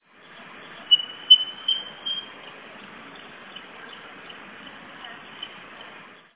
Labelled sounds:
Rufous-bellied Eagle (Lophotriorchis kienerii)
- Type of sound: call
- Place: Kannan Devan Hills, Idukki, Kerala, India
- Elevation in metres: 1400
- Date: 2011-06-06 09:00